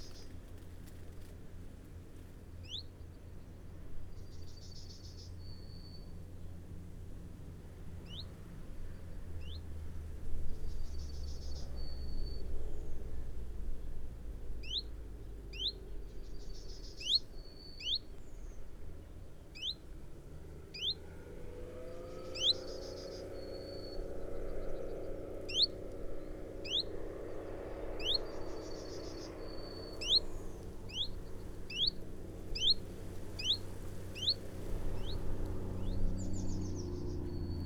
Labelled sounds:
Common Chiffchaff (Phylloscopus collybita)
- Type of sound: call